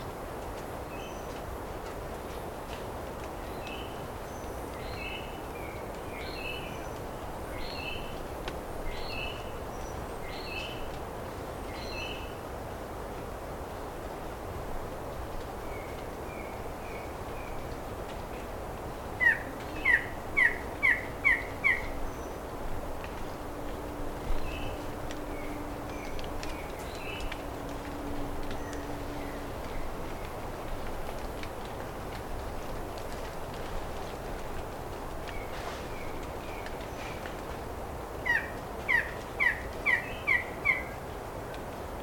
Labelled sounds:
Uniform Antshrike (Thamnophilus unicolor)